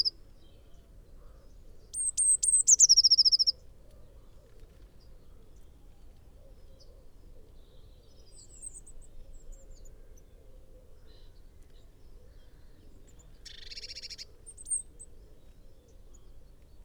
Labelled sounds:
Eurasian Blue Tit (Cyanistes caeruleus)